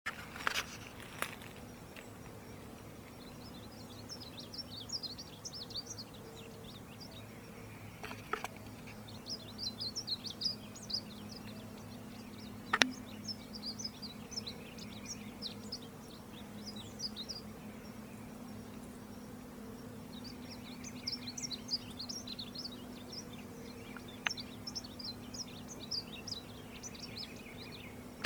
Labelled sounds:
Glaucous-blue Grosbeak (Cyanoloxia glaucocaerulea)
- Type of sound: song
- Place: São Manuel, São Paulo, Brazil
- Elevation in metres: 550
- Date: 2018-08-31 08:30